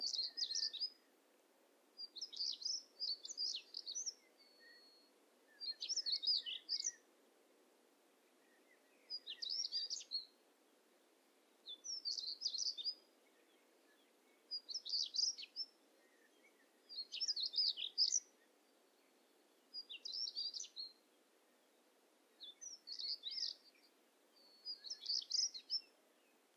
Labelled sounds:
European Stonechat (Saxicola rubicola)
- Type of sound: song
- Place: Oder-Spree (near Rietz-Neuendorf), Brandenburg, Germany
- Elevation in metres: 70
- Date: 2020-04-18 05:16